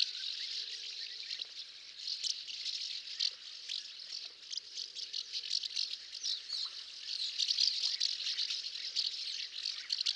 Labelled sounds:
Common House Martin (Delichon urbicum)